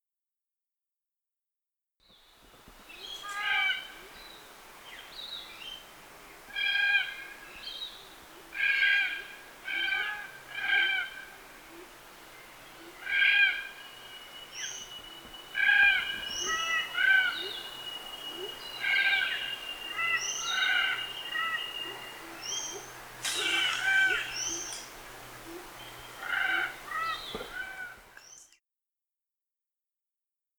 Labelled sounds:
Red-tailed Black Cockatoo (Calyptorhynchus banksii)
- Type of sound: flight call
- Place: Finch Hatton Gorge (near Finch Hatton), Mackay Regional, Queensland, Australia
- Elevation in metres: 200
- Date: 2019-12-19 06:00